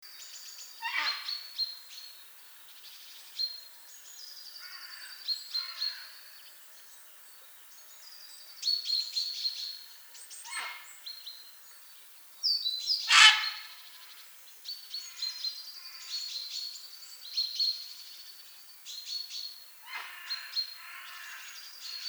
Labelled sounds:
Grey Heron (Ardea cinerea)
- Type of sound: call
- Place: Wäldchen b. Grünsink (near Hofstetten), Landsberg am Lech, Oberbayern, Bayern, Germany
- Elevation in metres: 650
- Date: 2017-02-18 11:23
- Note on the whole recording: at least 3 Grey Herons in the nesting trees from last year, part 2